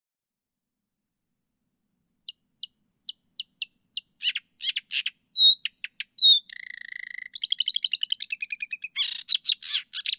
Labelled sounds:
Marsh Warbler (Acrocephalus palustris)
- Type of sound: song
- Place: Biebrza National Park, Podlaskie Voivodeship, Poland
- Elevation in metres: 110
- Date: 2016-06-16 01:00
- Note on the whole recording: habitat: shrubs on wet meadows